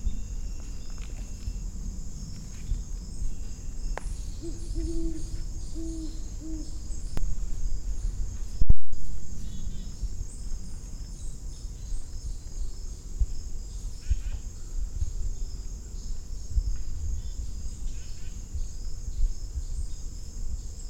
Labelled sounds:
Great Horned Owl (Bubo virginianus)
- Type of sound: call